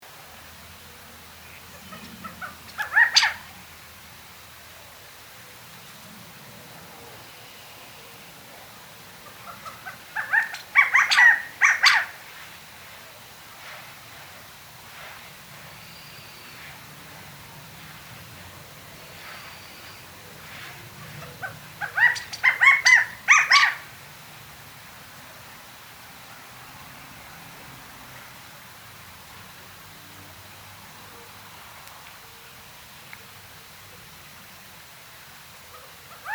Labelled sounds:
California Quail (Callipepla californica)
- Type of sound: call
- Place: Nevada (near Sparks), Washoe County, Nevada, United States
- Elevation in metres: 1400
- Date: 2018-05-18 19:30
- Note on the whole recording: About 30ft away in a small conifer in suburban neighborhood